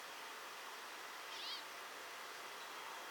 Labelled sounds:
Brambling (Fringilla montifringilla)
- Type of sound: nocturnal flight call
- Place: Plaça Vila VNG - Catalunya, Spain
- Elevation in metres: 20
- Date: 2021-11-02 03:14